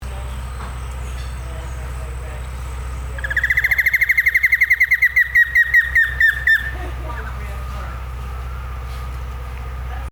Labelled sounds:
Buff-throated Woodcreeper (Xiphorhynchus guttatus)
- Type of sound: song
- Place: Pantanal Jaguar Camp, Porto Jofre, Mato Grosso, Brazil
- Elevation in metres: 110
- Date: 2017-08-20 07:00
- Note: About 15ft away foraging with its nearby partner in the tree-filled grounds of a lodge near gallery forest